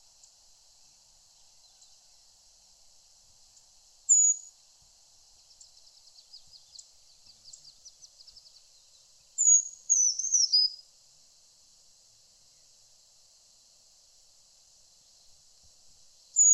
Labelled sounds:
Brown Creeper (Certhia americana)
- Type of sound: song